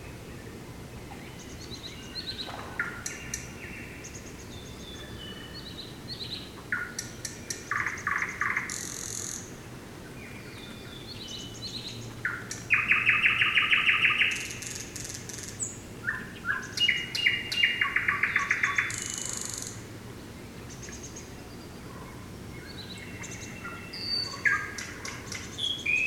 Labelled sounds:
Thrush Nightingale (Luscinia luscinia)
- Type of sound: song